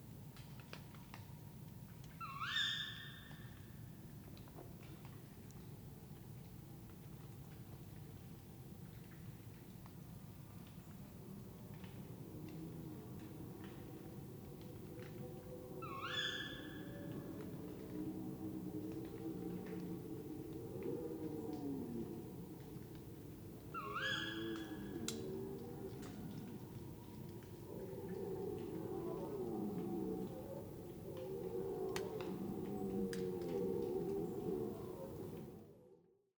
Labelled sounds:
Tawny Owl (Strix aluco)
- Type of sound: alarm call